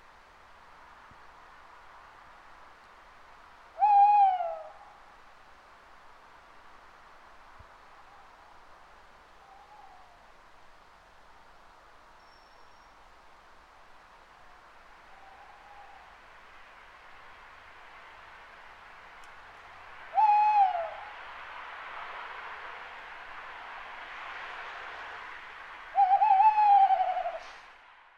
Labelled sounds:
Tawny Owl (Strix aluco)